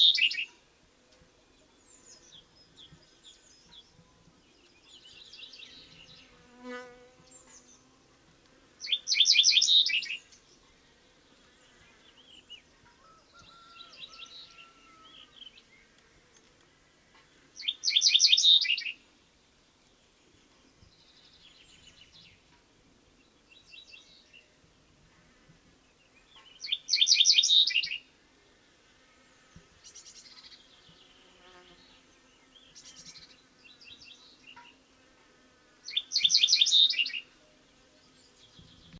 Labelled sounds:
Cinereous Bunting (Emberiza cineracea)
- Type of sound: song